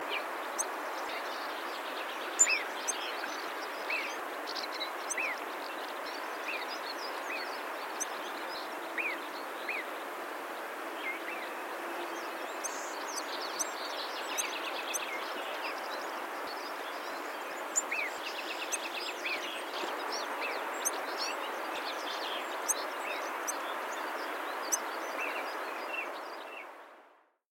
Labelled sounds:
Citril Finch (Carduelis citrinella)
- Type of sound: call
- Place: Innertkirchen, Oberhasli, Bern, Switzerland
- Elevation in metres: 2000
- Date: 2017-05-27 06:30
- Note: faint, high "zit"- calls. another Citril Finch singing in the background, as well